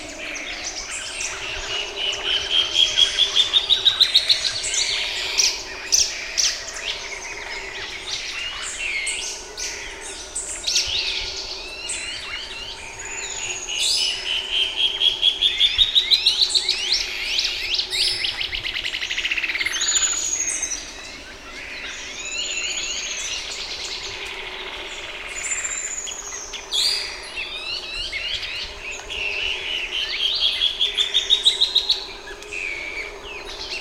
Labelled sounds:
Dusky-throated Antshrike (Thamnomanes ardesiacus)
- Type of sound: song
- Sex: male
- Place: Caracaraí, Roraima, Brazil
- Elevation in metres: 100
- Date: 2016-01-22 09:00